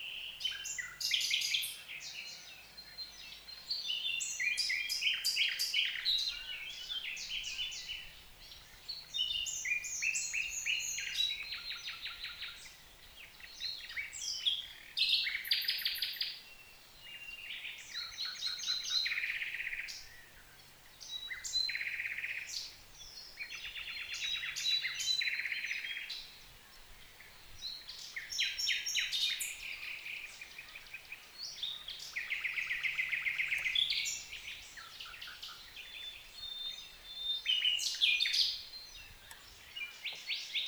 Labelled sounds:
Common Nightingale (Luscinia megarhynchos)
- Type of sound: song